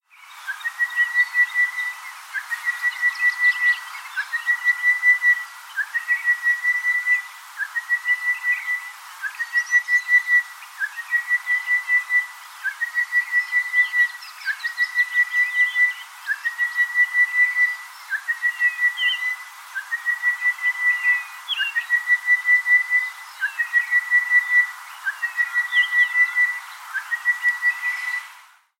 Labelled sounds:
Orange-breasted Bushshrike (Chlorophoneus sulfureopectus)
- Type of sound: song
- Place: Port Alfred, Western District, Eastern Cape, South Africa
- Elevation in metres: 0
- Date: 2016-10-30 06:46